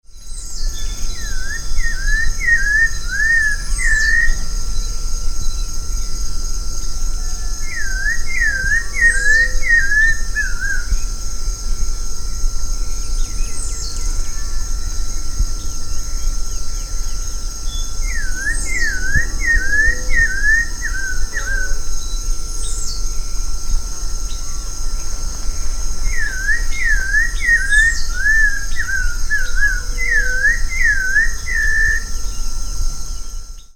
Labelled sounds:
Varzea Thrush (Turdus sanchezorum)
- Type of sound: song
- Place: near Rioja, San Martin, Peru
- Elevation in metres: 800
- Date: 2011-01-05 16:30
- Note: Grey-tailed morph. No notes, so time approximate, possibly after playback, possibly not seen